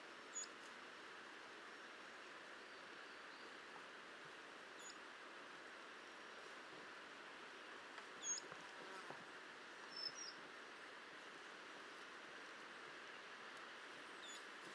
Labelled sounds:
Taiwan Fulvetta (Fulvetta formosana)
- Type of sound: call
- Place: Yakou, Taiwan
- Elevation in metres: 2900
- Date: 2021-03-19 12:00